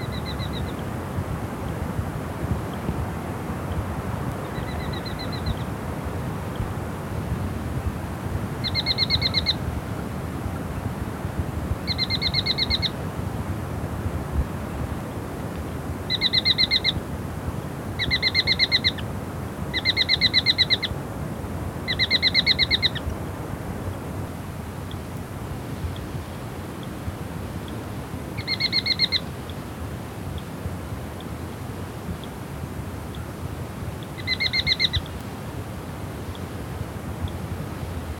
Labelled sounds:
Paramo Tapaculo (Scytalopus opacus)
- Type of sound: call